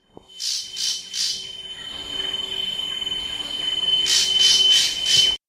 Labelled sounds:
Maroon-breasted Philentoma (Philentoma velata)
- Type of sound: alarm call
- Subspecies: caesia
- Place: Taman Negara, Pahang, Malaysia
- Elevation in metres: 100
- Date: 2010-08-09 11:00